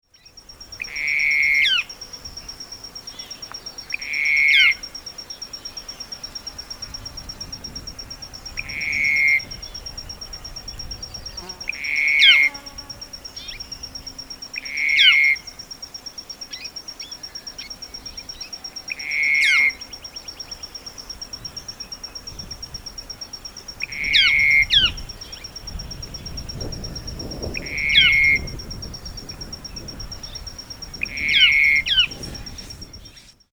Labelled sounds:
Brubru (Nilaus afer)
- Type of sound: song
- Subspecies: minor
- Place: Soda Plain, Ethiopia
- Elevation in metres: 1500
- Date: 2013-04-22 15:00
- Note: Male and female duetting